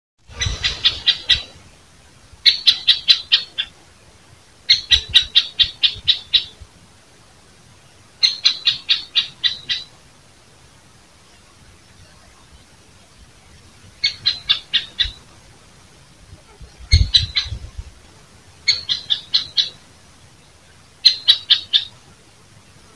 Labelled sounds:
Middle Spotted Woodpecker (Dendrocoptes medius)
- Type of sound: call
- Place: Slivata, Strelcha, Pazardzhik Province, Bulgaria
- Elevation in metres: 700
- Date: 2015-09-20 17:14